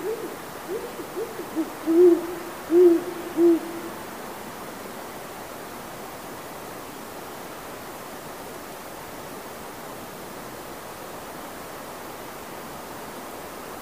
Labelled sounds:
Great Horned Owl (Bubo virginianus)
- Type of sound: call